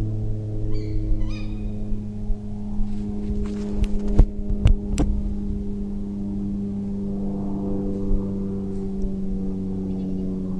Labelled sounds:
Tawny Owl (Strix aluco)
- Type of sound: call